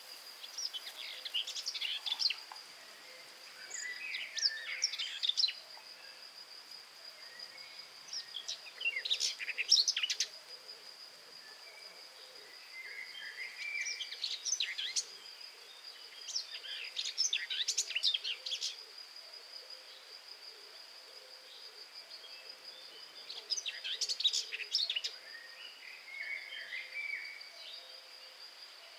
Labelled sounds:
Common Whitethroat (Curruca communis)
- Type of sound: song
- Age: adult
- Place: Poleski NP, Gmina Urszulin, Włodawa County, Lublin Voivodeship, Poland
- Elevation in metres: 170
- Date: 2023-05-24 11:45
- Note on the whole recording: bushes on the field, avenue of trees